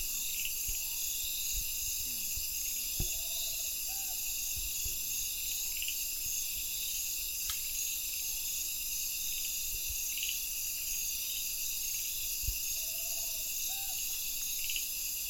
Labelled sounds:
Tropical Screech Owl (Megascops choliba)
- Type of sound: song